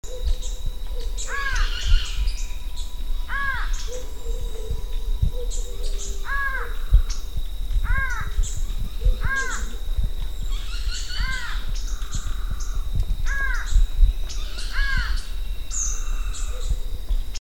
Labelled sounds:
Variable Antshrike (Thamnophilus caerulescens)
- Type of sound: call
- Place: PROCOSARA, PN San Rafael, Paraguay
- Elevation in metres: 300
- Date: 2007-03-18